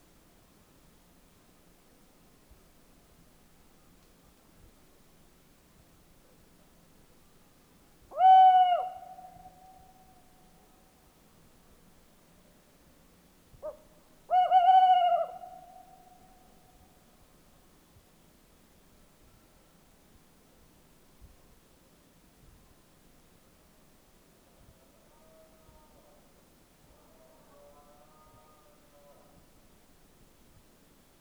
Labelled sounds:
Tawny Owl (Strix aluco)
- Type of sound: song